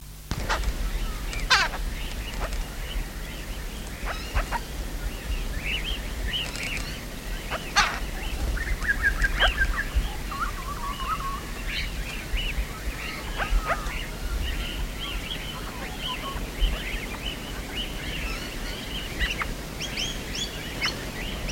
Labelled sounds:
Grey-crowned Babbler (Pomatostomus temporalis)
- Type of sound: call
- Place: 30 km N of Deniliquin, NSW, Australia
- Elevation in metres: 30
- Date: 2000-01-02
- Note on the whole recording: Previously published on AVoCet as AV5536. Certainty: 100%. ID determined by: not specifically indicated; recordist normally sees birds recorded and indicates if any question; matches cut in FGAB. GPS: GeoHack. the nasal wok work calls